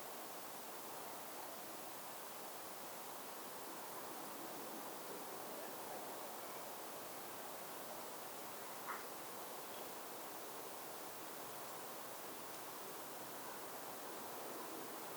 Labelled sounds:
Eurasian Bittern (Botaurus stellaris)
- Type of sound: flight call